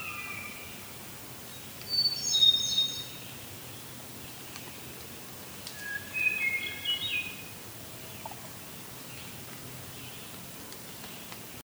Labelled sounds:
Hermit Thrush (Catharus guttatus)
- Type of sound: song